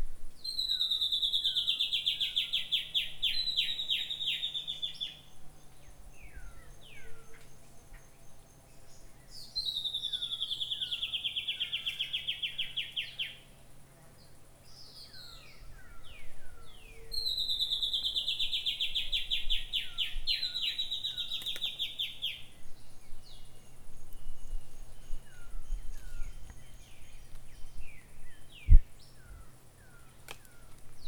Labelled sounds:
White-bellied Antbird (Myrmeciza longipes)
- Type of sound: song